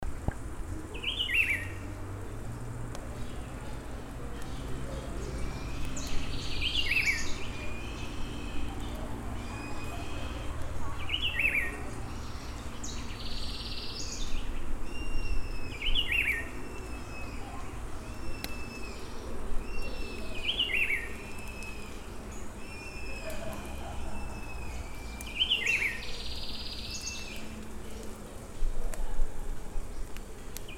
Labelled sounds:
Rufous-browed Peppershrike (Cyclarhis gujanensis)
- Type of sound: song
- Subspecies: cantica
- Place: Tocaima, Cundinamarca, Colombia
- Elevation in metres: 400
- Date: 2017-04-11 12:47